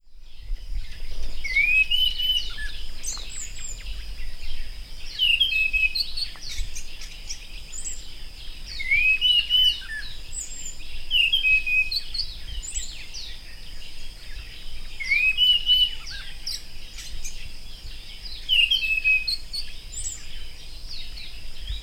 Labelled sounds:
Orange-sided Thrush (Geokichla peronii)
- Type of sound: song
- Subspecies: peronii
- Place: Bolatena, Northern Roti, Indonesia
- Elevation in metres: 10
- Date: 2016-10-08 05:30
- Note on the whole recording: Singing at dawn at edge of forest